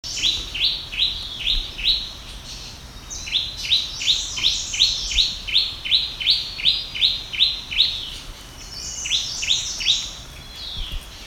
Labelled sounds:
Clicking Shrike-babbler (Pteruthius intermedius)
- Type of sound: call, song
- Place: KM 34.5 Trail, Doi Inthanon National Park, Thailand
- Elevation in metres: 1600
- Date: 2019-01-13 07:30